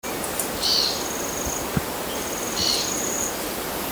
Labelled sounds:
Dusky Antbird (Cercomacroides tyrannina)
- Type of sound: call
- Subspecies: tyrannina
- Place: Parque Metropolitano, Panama City, Panama
- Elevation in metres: 20
- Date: 2009-01-16